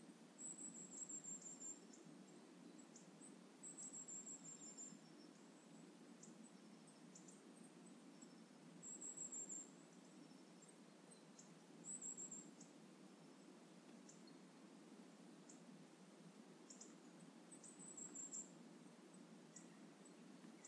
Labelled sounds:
Goldcrest (Regulus regulus)
- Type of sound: call